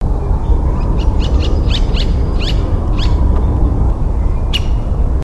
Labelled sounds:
Syrian Woodpecker (Dendrocopos syriacus)
- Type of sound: call
- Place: Warszawa, Warszawa, mazowieckie, Poland
- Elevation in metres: 110
- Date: 2019-04-10 16:00